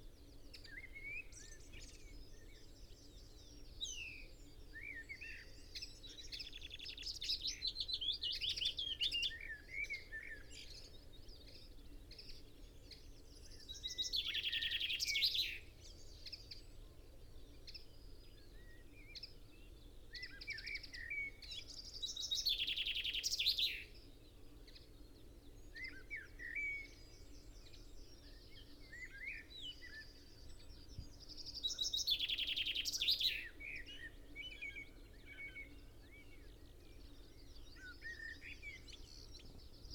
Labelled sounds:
Willow Warbler (Phylloscopus trochilus)
- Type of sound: song